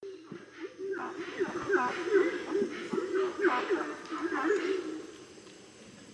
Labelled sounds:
Horned Screamer (Anhima cornuta)
- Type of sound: call
- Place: R’o Yanayacu area near Muyuna lodge, Loreto, Peru
- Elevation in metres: 90
- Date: 2015-05-26 08:00